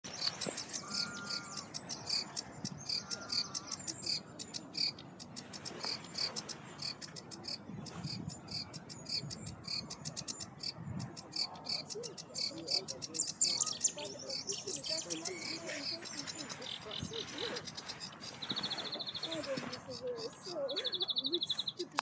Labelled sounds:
Sedge Warbler (Acrocephalus schoenobaenus)
- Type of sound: song
- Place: WWT London Wetland Centre (near London), Greater London, England, United Kingdom
- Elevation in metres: 0
- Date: 2021-05-11 09:35